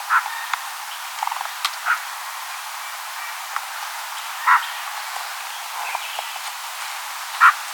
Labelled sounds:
Olive-flanked Ground Robin (Cossypha anomala)
- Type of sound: call
- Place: Suni camp, Chita Forest, southern Udzungwa Scarp, Tanzania
- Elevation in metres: 1502
- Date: 2019-07-15 15:10